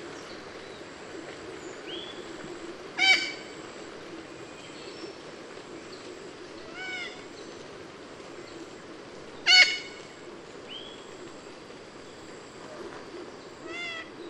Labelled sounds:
Crimson Shining Parrot (Prosopeia splendens)
- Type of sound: call